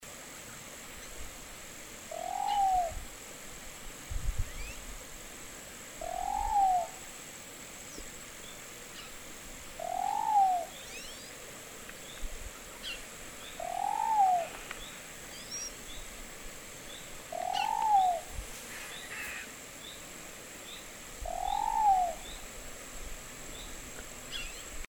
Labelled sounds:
Ruddy Pigeon (Patagioenas subvinacea)
- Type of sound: call
- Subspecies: ogilviegranti
- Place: Finca Las Delicias - Valparaíso, Caquetá, Colombia
- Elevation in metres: 240
- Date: 2021-04-04 11:30